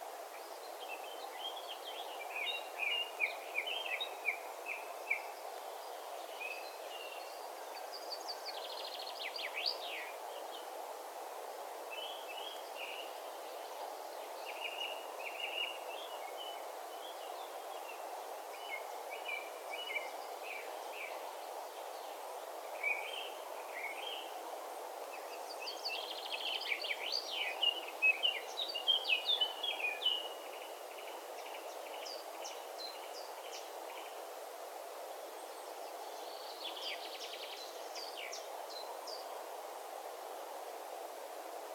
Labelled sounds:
Song Thrush (Turdus philomelos)
- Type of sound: song